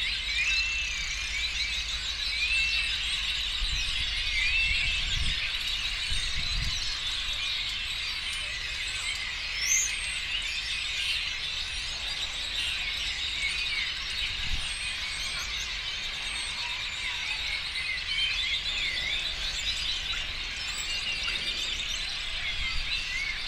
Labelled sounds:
Spotless Starling (Sturnus unicolor)